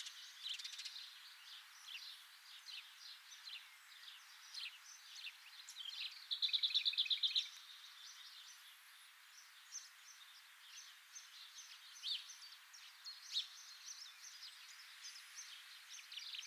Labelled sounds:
Lesser Whitethroat (Curruca curruca)
- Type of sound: song